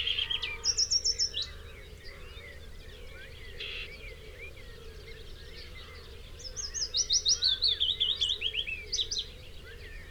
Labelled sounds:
Willow Warbler (Phylloscopus trochilus)
- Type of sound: song